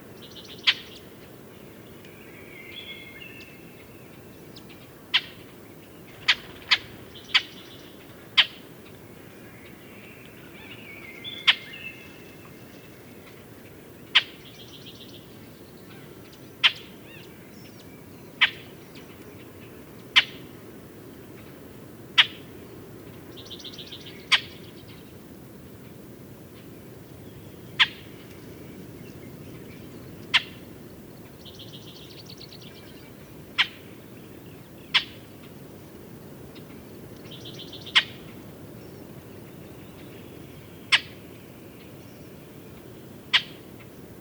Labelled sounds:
Scott's Oriole (Icterus parisorum)